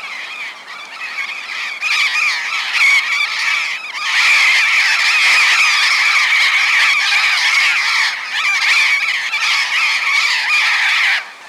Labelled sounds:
Burrowing Parrot (Cyanoliseus patagonus)